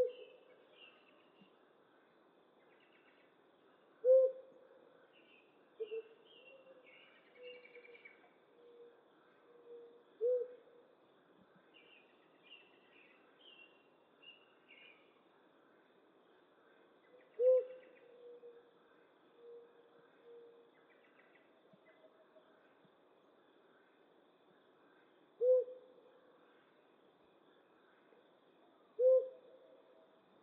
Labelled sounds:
Flammulated Owl (Psiloscops flammeolus)
- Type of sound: song